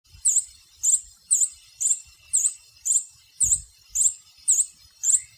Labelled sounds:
Long-tailed Hermit (Phaethornis superciliosus)
- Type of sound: song
- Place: Parque Ecológico de Gunma, Santa Bárbara do Pará, Para, Brazil
- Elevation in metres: 30
- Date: 2014-07-10 09:00